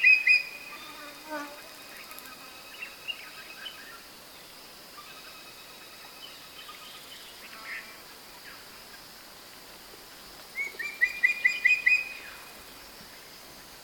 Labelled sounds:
Changeable Hawk-Eagle (Nisaetus cirrhatus)
- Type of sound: call